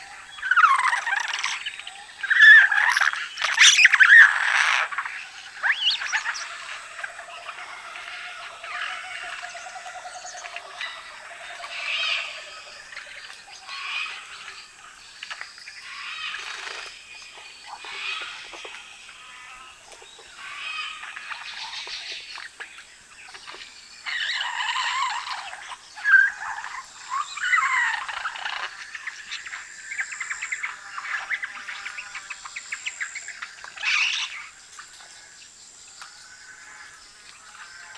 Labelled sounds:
Regent Bowerbird (Sericulus chrysocephalus)
- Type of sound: song